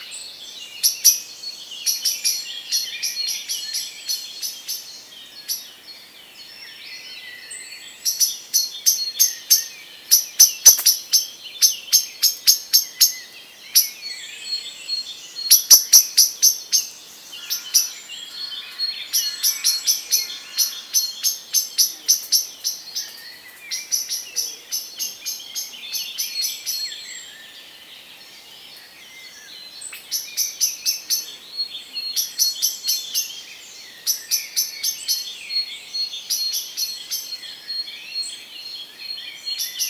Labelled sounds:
Common Blackbird (Turdus merula)
- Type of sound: alarm call
- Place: Ville-d'Avray, Hauts-de-Seine, Île-de-France, France
- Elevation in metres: 130
- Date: 2020-04-27 06:00